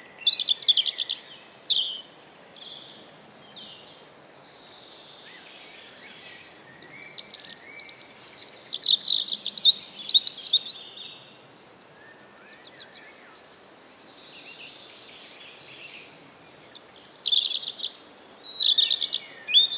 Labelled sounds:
European Robin (Erithacus rubecula)
- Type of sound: song